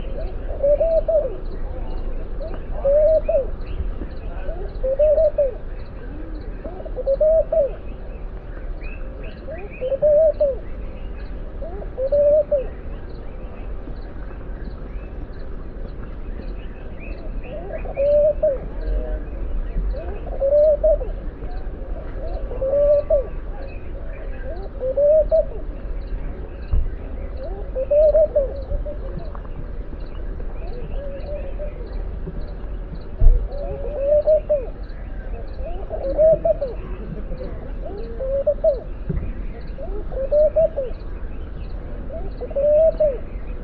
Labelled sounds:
Laughing Dove (Spilopelia senegalensis)
- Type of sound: song
- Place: International Birding and Research Centre Eilat (IBRCE), Israel
- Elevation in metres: 10
- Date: 2019-03-29 05:30